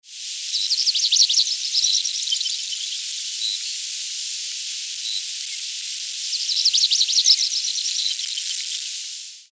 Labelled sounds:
Ochre-breasted Pipit (Anthus nattereri)
- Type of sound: song
- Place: Ruta Provincial 39, Corrientes, Argentina
- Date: 2003-12-04